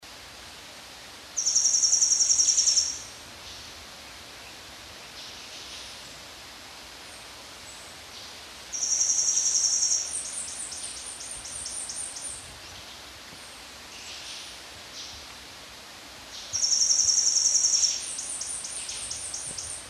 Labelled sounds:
Temminck's Seedeater (Sporophila falcirostris)
- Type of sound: song
- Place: Parque do Zizo, Tapiraí, São Paulo, Brazil
- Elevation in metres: 670
- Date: 2007-04-04 11:31
- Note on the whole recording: DCB 575-8, natural and after play-back